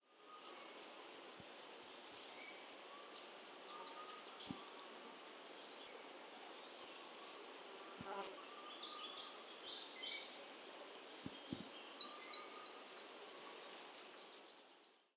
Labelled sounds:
Blyth's Leaf Warbler (Phylloscopus reguloides)
- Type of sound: call
- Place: Pelling, West Sikkim, Sikkim, India
- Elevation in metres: 950
- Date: 2022-04-24 09:30